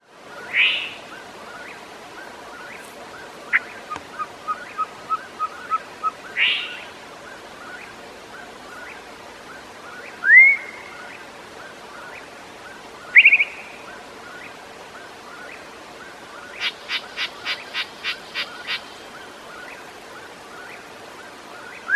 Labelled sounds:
Yellow-breasted Chat (Icteria virens)
- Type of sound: song
- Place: Goat Hill Serpentine Barrens, Chester County, Pennsylvania, United States
- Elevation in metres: 120
- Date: 2016-06-18 04:30